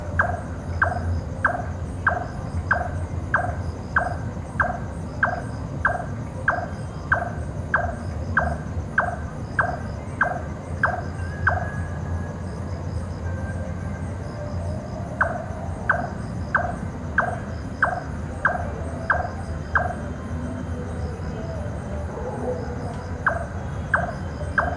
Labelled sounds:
Large-tailed Nightjar (Caprimulgus macrurus)
- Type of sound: call
- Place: Dehradun, Dehradun, Uttarakhand, India
- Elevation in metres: 600
- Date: 2019-04-13 09:00
- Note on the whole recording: Bird calling from trees near the guest house